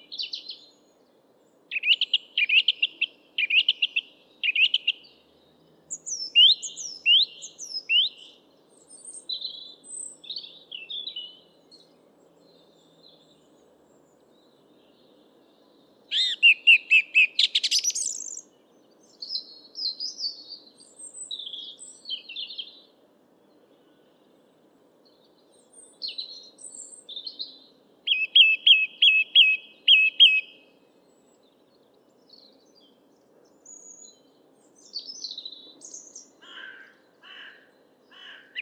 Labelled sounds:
Song Thrush (Turdus philomelos)
- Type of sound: song